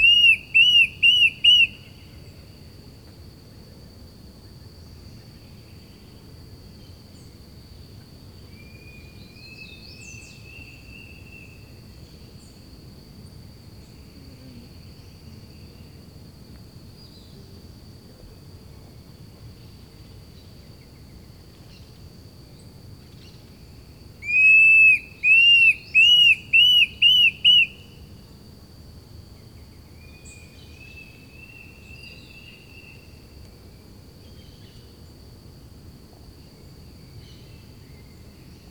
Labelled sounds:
Tufted Antshrike (Mackenziaena severa)
- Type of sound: song